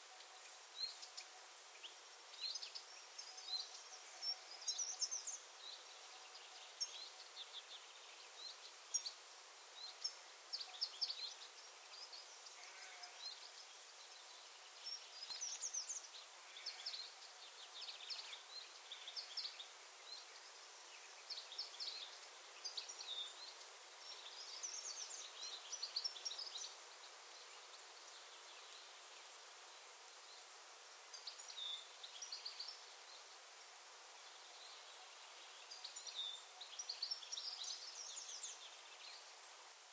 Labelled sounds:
Common Redstart (Phoenicurus phoenicurus)